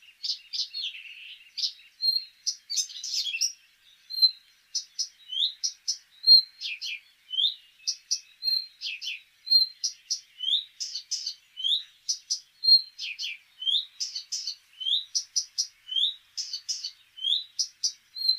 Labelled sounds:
Blyth's Reed Warbler (Acrocephalus dumetorum)
- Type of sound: song